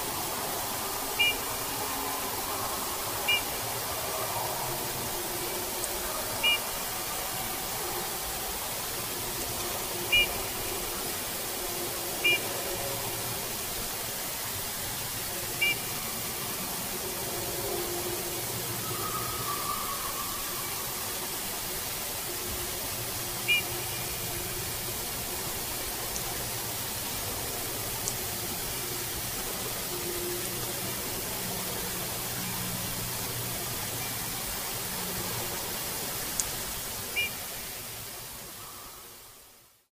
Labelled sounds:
Eurasian Bullfinch (Pyrrhula pyrrhula)